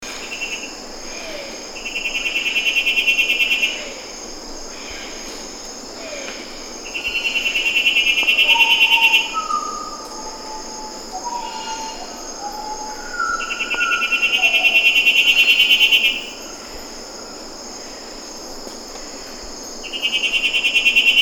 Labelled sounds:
Frilled Monarch (Arses telescopthalmus)
- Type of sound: song
- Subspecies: batantae
- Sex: male
- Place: Selat Sagawin, Batanta, Raja Ampat, West Papua, Indonesia
- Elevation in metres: 200
- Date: 2013-07-31 09:27